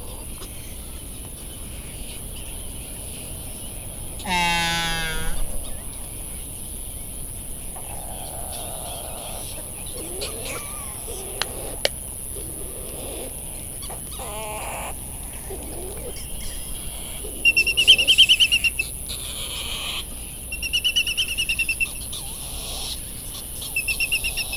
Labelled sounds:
Bonin Petrel (Pterodroma hypoleuca)